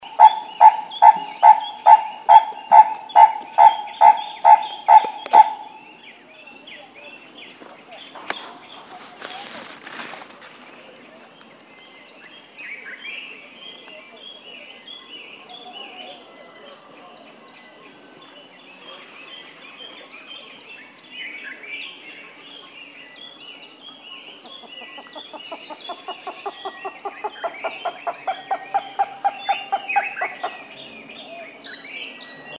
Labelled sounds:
Purple-crested Turaco (Gallirex porphyreolophus)
- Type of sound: call, song
- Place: Mundiyeghe, Nkhata Bay, Northern Region, Malawi
- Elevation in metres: 650
- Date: 2019-10-09 08:30
- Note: The bird was right above mi head in a dense tree, I missed the first part of the call in beginning. He was loud!